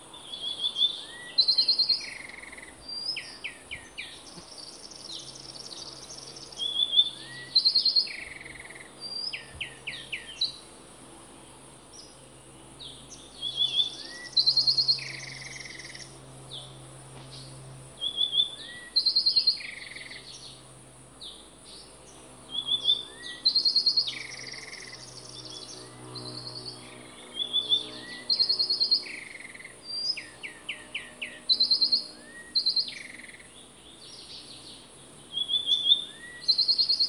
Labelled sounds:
Mountain Yellow Warbler (Iduna similis)
- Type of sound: song